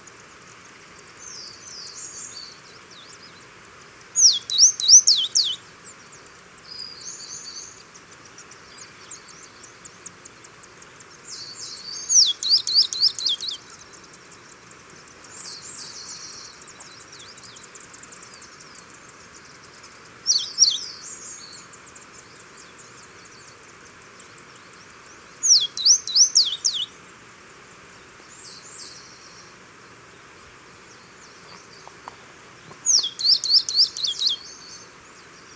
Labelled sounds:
Yellow-breasted Brushfinch (Atlapetes latinuchus)
- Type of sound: song